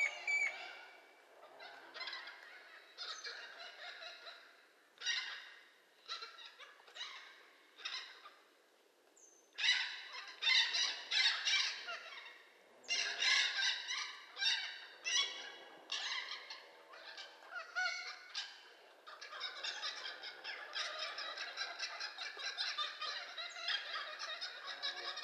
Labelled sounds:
Thick-billed Parrot (Rhynchopsitta pachyrhyncha)
- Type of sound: call